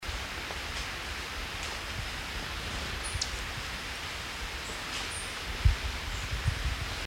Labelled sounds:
Cinnamon Flycatcher (Pyrrhomyias cinnamomeus)
- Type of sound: call
- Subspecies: assimilis
- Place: Magdalena: San Lorenzo ridge, Sierra Nevada de Santa Marta, Colombia
- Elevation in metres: 1660
- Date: 2007-02-07 14:21
- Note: Humid forest. Krabbe (2008) cut 7. Tape reference: B 200